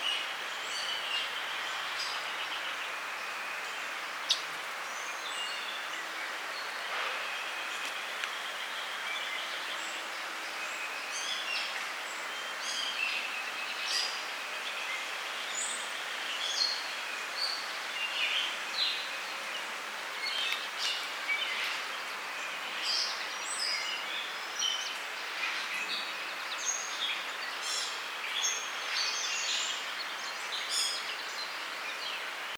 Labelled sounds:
Scarlet Tanager (Piranga olivacea)
- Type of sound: call